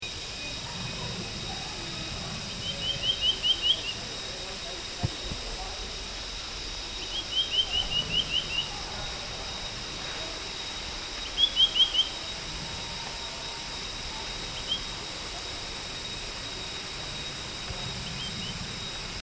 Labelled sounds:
Grey-bellied Bulbul (Ixodia cyaniventris)
- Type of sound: song
- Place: Japanese garden. Bukit Tinggi, Pahang, Malaysia
- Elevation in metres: 1000
- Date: 2018-03-16 14:30
- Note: 3 birds seen